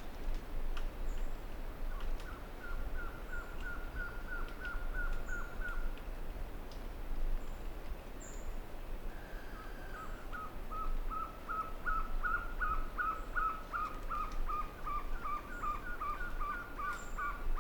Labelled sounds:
Gartered Trogon (Trogon caligatus)
- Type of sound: call